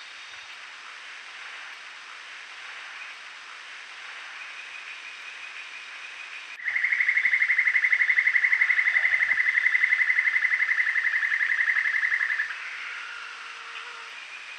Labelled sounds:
White-necked Puffbird (Notharchus hyperrhynchus)
- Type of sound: song